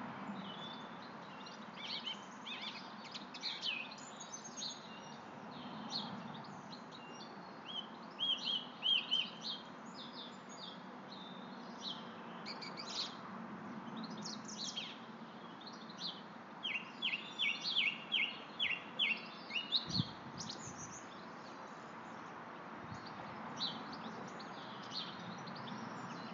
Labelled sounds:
Song Thrush (Turdus philomelos)
- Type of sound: song